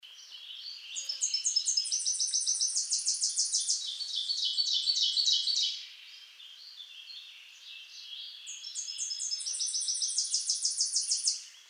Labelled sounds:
Tennessee Warbler (Leiothlypis peregrina)
- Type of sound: song
- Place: Luyben Mainline Access Road, Liard Highway, British Columbia, Canada
- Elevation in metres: 600
- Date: 2014-06-16 08:56
- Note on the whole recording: Individual No 2 recorded here today; 1st recording of this individual